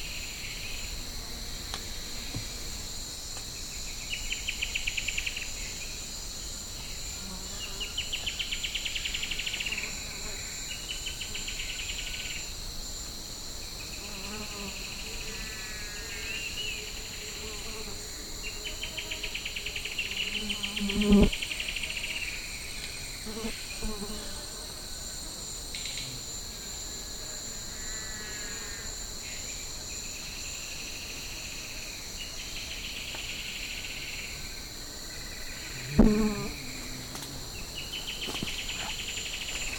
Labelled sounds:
Pygmy Antwren (Myrmotherula brachyura)